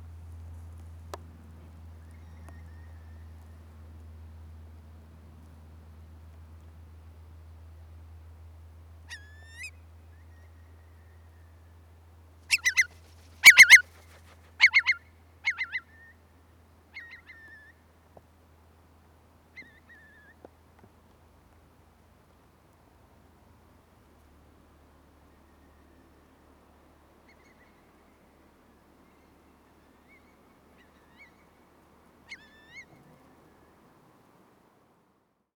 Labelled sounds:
Eurasian Curlew (Numenius arquata)